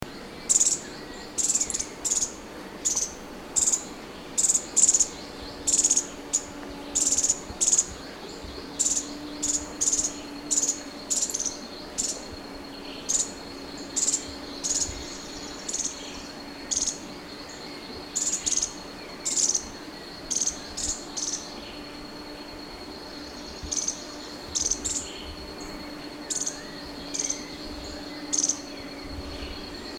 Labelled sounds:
Olive Spinetail (Cranioleuca obsoleta)
- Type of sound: call
- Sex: female, male
- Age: adult
- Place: Palmeira, Paraná, Brazil
- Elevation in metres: 900
- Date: 2021-01-08 19:30